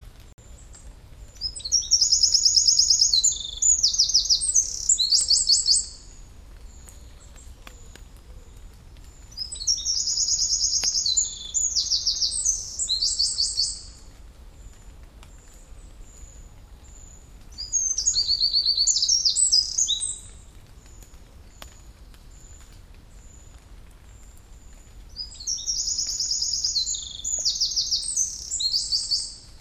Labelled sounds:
Eurasian Wren (Troglodytes troglodytes)
- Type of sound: song
- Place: Dahme-Heideseen (near Storkow, Brandenburg), Brandenburg, Germany
- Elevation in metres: 40
- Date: 2014-07-26 05:57